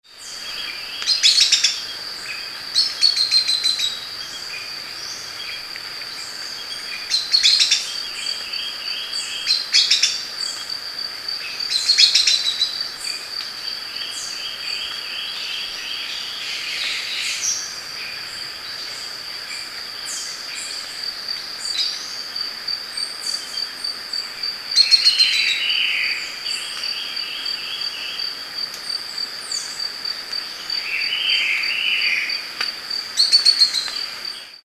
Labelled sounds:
Fork-tailed Tody-Tyrant (Hemitriccus furcatus)
- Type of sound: call, song
- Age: adult
- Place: RPPN Serra Bonita, Camacan, Bahia., Brazil
- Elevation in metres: 850
- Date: 2017-06-09 07:30